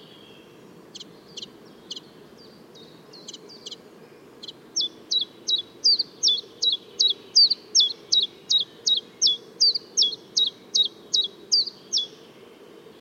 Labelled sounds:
Common Chiffchaff (Phylloscopus collybita)
- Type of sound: song